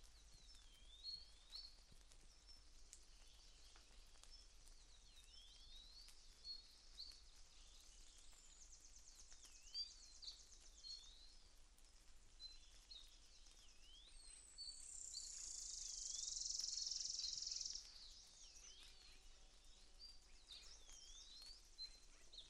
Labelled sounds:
Buff-barred Warbler (Phylloscopus pulcher)
- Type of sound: song